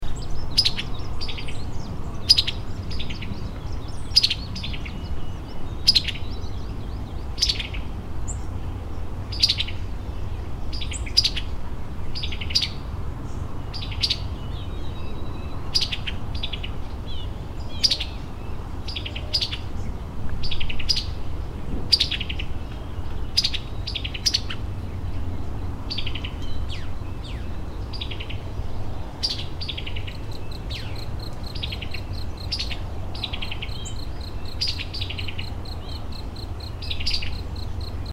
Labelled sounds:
Summer Tanager (Piranga rubra)
- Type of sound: call
- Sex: female
- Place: Prairie Center (near Olathe), Johnson County, Kansas, United States
- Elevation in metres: 300
- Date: 2017-05-15 07:25
- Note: Calls from bird working canopy of wooded grove adjacent to main trail. Accompanying male nearby